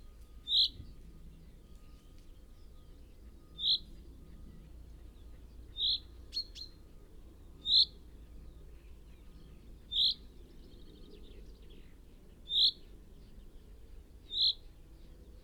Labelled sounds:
Common Chaffinch (Fringilla coelebs)